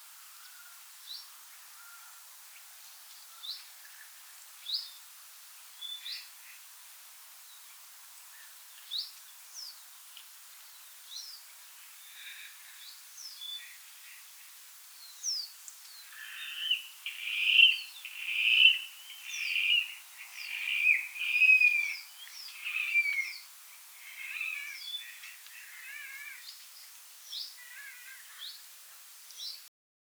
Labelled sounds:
Water Rail (Rallus aquaticus)
- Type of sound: call